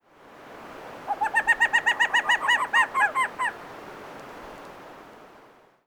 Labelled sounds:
Koepcke's Screech Owl (Megascops koepckeae)
- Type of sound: song
- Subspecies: koepckeae
- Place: Laguna de Llanganuco, Cordillera Blanca, Peru
- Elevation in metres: 3800
- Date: 2018-03-14 04:00